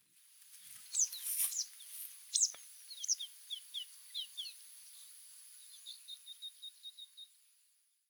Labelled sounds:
Eastern Yellow Wagtail (Motacilla tschutschensis)
- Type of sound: call
- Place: Hat Kanxa, Vientiane Prefecture, Laos
- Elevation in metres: 170
- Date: 2021-10-16 08:15